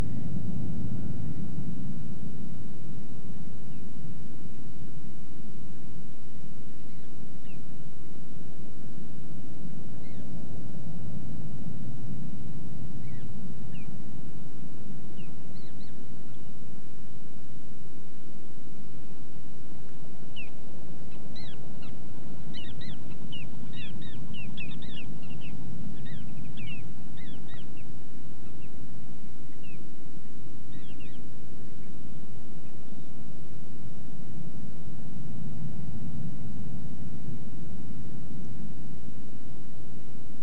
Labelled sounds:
Ruddy Turnstone (Arenaria interpres)
- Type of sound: nocturnal flight call
- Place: Tacumshane, Wexford, County Wexford, Ireland
- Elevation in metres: 0
- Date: 2022-05-01 02:00